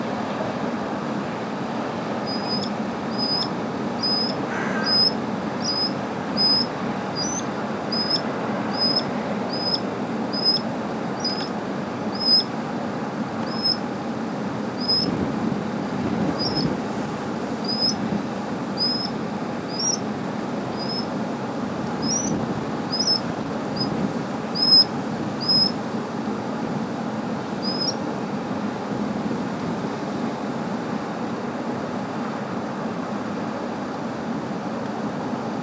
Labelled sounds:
Common Sandpiper (Actitis hypoleucos)
- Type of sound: call
- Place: Tongxiao Township, Miaoli County, Taiwan Province, Taiwan
- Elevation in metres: 0
- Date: 2015-02-26 17:03